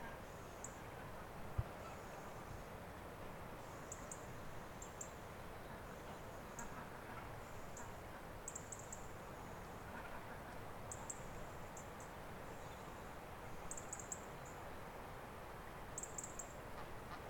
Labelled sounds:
European Robin (Erithacus rubecula)
- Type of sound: call
- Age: adult
- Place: Kinloch, Isle of Rum, Scotland, United Kingdom
- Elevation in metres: 10
- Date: 2021-04-04 10:06
- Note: Tic call